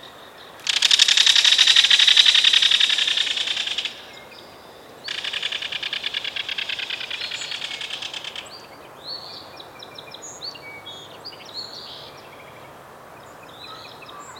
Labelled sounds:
Belted Kingfisher (Megaceryle alcyon)
- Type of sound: call